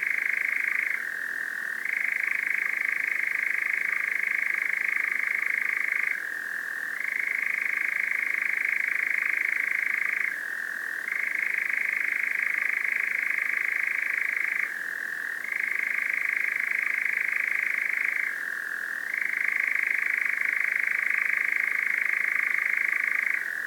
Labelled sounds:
European Nightjar (Caprimulgus europaeus)
- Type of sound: song